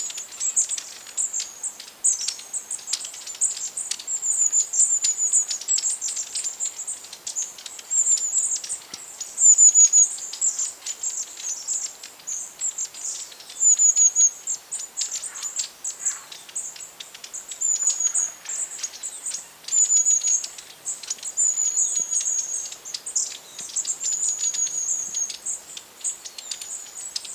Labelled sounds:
Long-tailed Tit (Aegithalos caudatus)